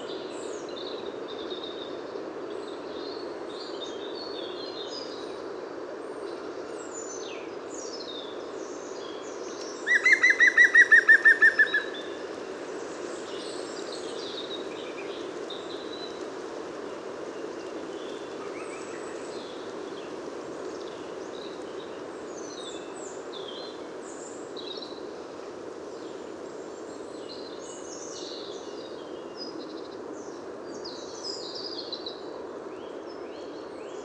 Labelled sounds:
European Green Woodpecker (Picus viridis)
- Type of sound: song